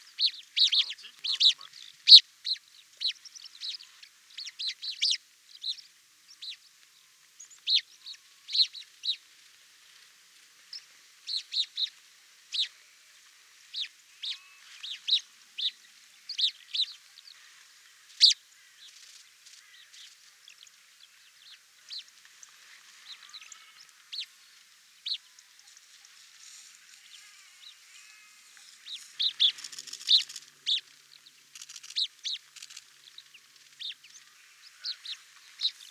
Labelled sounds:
Richard's Pipit (Anthus richardi)
- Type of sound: flight call
- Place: Arrondissement d'Arles (near Saint-Martin-de-Crau), Bouches-du-Rhone, Provence-Alpes-Côte d'Azur, France
- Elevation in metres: 20
- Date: 2022-11-13 09:00